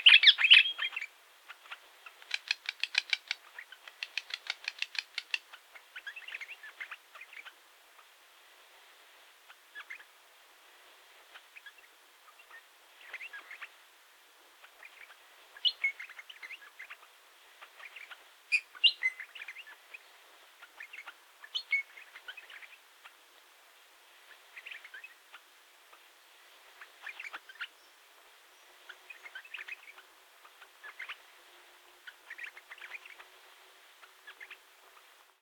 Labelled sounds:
Crimson Rosella (Platycercus elegans)